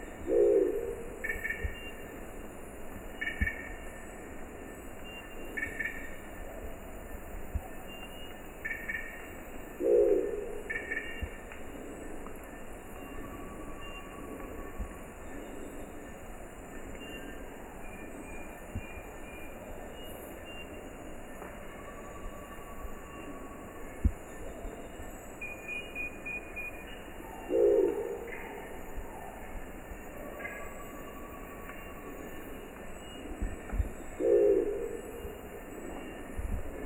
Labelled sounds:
Crested Owl (Lophostrix cristata)
- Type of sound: song